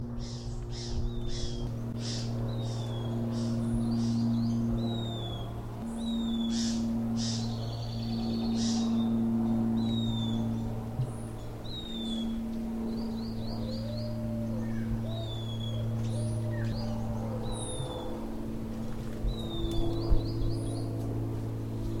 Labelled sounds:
Unicolored Antwren (Myrmotherula unicolor)
- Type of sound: song
- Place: Siderópolis, Santa Catarina state, Brazil
- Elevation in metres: 180
- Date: 2014-08-08 09:30